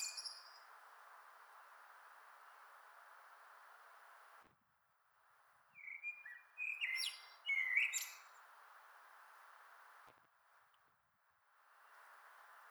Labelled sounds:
Common Blackbird (Turdus merula)
- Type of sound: song